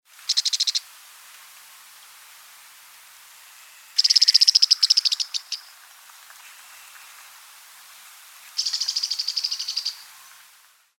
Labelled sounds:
Steinbach's Canastero (Pseudasthenes steinbachi)
- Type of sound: song
- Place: Potrerillos, Mendoza, Argentina
- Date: 2004-02-15
- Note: 99% From Birds Sounds of Southern South America by Lopez-Lanus (2008). Originally uploaded as Steinbach's Canastero, but this appears to be an error (based on analysis by N. Krabbe). I will get more recordings from this site to compare to, I may in fact have others. Both species, Pseudasthenes steinbachi and Asthenes dorbigny are present at this site in Potrerillos, Mendoza, Arg